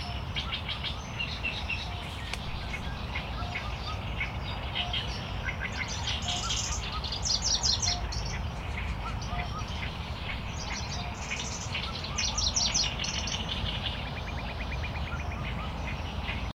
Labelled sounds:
Pallas's Grasshopper Warbler (Helopsaltes certhiola)
- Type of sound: song